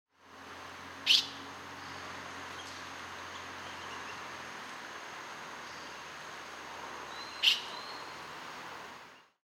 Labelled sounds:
Olivaceous Flatbill (Rhynchocyclus olivaceus)
- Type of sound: call
- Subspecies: bardus
- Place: Plantation trail, Panama
- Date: 2015-02-21 10:00